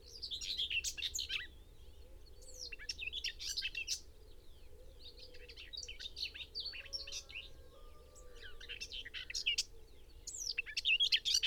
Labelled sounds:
Common Whitethroat (Curruca communis)
- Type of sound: call, song
- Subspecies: communis
- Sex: male
- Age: adult
- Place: Ryedale District (near Helperthorpe), North Yorkshire, England, United Kingdom
- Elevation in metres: 80
- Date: 2020-07-12 07:26
- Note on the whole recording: Whitethroat song ... call ... dpa 4060s in parabolic to MixPre3 ... not edited ... background noise